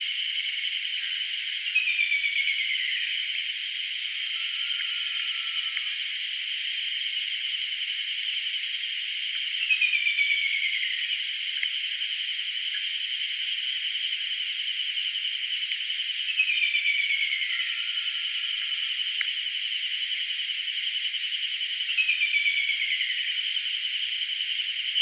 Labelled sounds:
Buff-throated Foliage-gleaner (Automolus ochrolaemus)
- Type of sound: song
- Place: Clarita Botero, Ibagué, Tolima, Colombia
- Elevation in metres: 1600
- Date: 2008-06-11 08:30